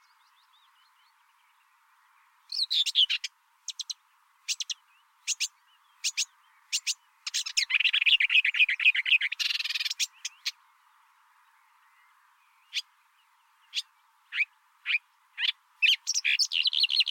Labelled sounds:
Marsh Warbler (Acrocephalus palustris)
- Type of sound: song